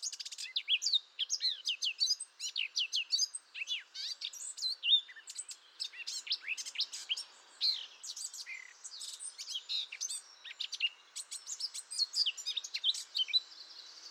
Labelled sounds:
Eurasian Blackcap (Sylvia atricapilla)
- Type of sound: song